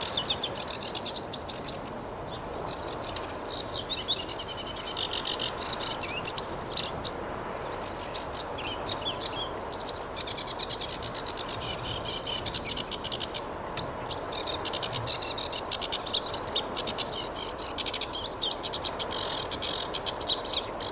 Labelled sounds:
Sedge Warbler (Acrocephalus schoenobaenus)
- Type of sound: song